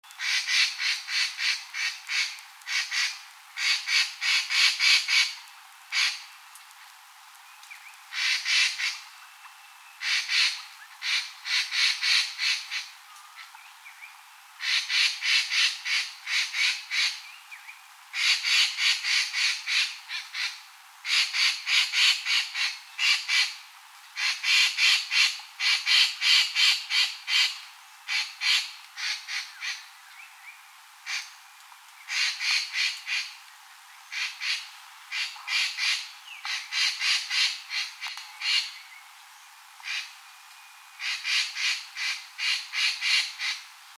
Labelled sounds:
Racket-tailed Treepie (Crypsirina temia)
- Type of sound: call
- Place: Tambon Mae San, Amphoe Hang Chat, Chang Wat Lampang, Thailand
- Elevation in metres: 320
- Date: 2016-12-31 13:00